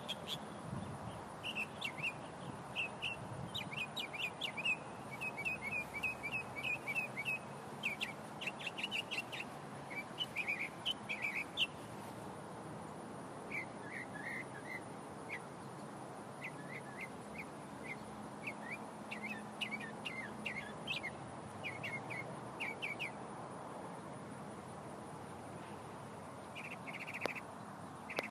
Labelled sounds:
Northern Mockingbird (Mimus polyglottos)
- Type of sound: song